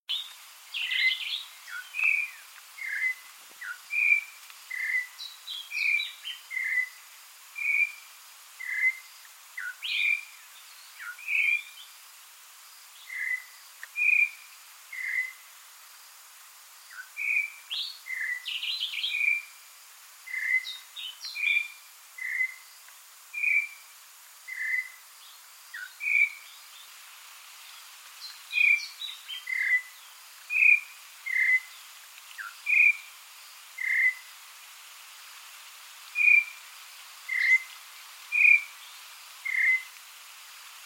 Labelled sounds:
Chorister Robin-Chat (Cossypha dichroa)
- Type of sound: song
- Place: Peddie (near Hamburg), Amatole, Eastern Cape, South Africa
- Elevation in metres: 40
- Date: 2016-01-23 09:30
- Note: Bird heard calling from thick bush on the roadside near a large river